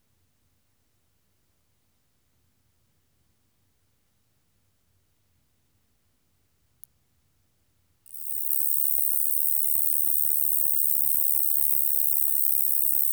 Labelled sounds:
Roesel’s Bush-cricket (Roeseliana roeselii)
- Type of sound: calling song